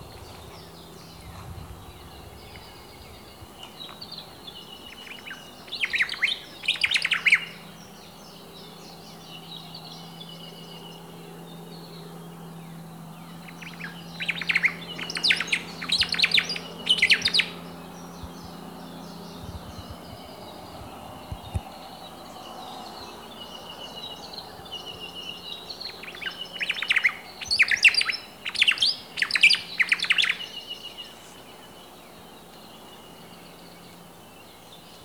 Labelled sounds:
Omao (Myadestes obscurus)
- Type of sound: song